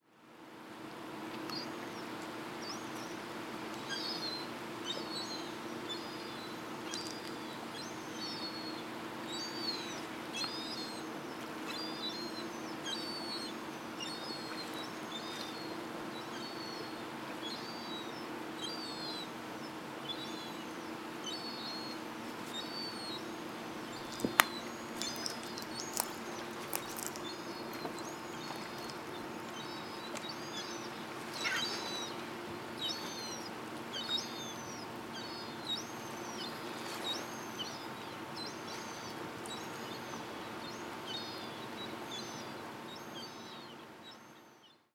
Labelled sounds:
Yellow-legged Gull (Larus michahellis)
- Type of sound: begging call, call, flight call
- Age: juvenile
- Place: Sagres, Vila do Bispo, Faro, Portugal
- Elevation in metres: 0
- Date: 2021-09-14 13:00